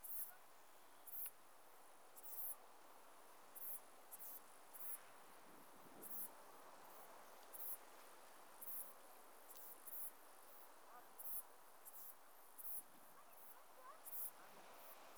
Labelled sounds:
Ephippiger diurnus
- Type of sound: calling song
- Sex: male
- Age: adult
- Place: Lozere, Causse Mejean, 2013-08-28 loc.1, France
- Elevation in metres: 1035
- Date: 2013-08-28 12:49
- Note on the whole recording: other species in background